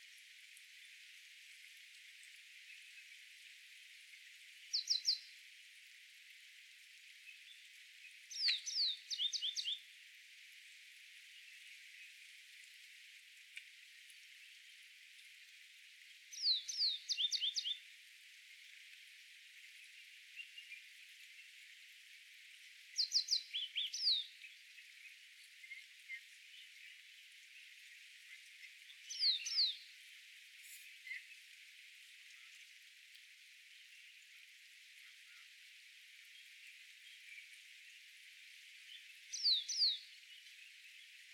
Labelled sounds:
African Pied Wagtail (Motacilla aguimp)
- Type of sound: call